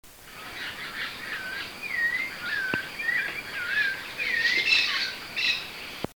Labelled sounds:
Unicolored Thrush (Turdus haplochrous)
- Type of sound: song
- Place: varzea at Loma Suárez (Trinidad), Bolivia
- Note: in gallery forest; syntopic with Hauxwell's Thrush, which was taped at nearly the same spot